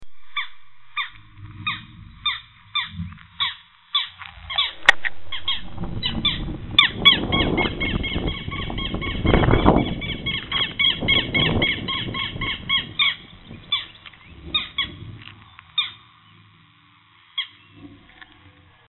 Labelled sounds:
Southern Lapwing (Vanellus chilensis)
- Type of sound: aberrant, call, song
- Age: adult
- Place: Taratara, Venezuela
- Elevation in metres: 40
- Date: 2019-02-02 08:30
- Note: Un individuo adulto que siempre recorren el Sector